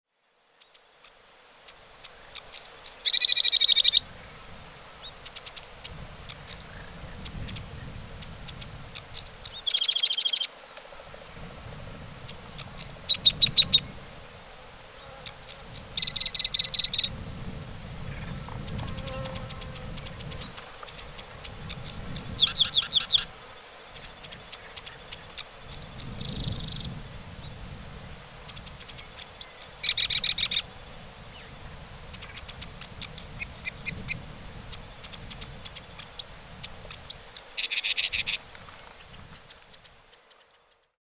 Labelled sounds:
Grass Wren (Cistothorus platensis)
- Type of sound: canto
- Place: PARNA da Canastra - Parte alta, Sao Roque de Minas-MG, Minas Gerais, Brazil
- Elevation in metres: 1400
- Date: 2017-07-21 07:40
- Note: habitat:Cerrado de altitude; recorder:Sony PCM-M10; microphone:Sennheiser ME-066; volume setting:6.; weather:Ensolarado